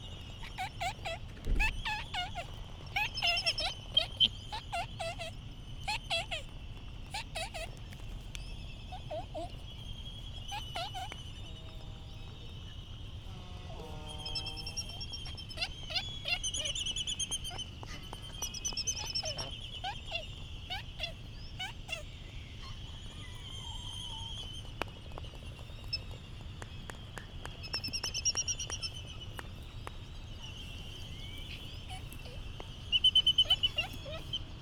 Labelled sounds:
Laysan Albatross (Phoebastria immutabilis)